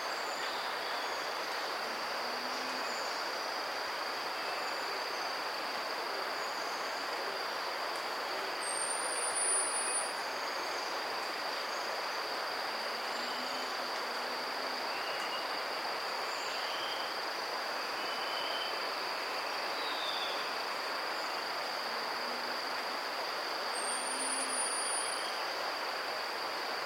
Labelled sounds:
Timor Stubtail (Urosphena subulata)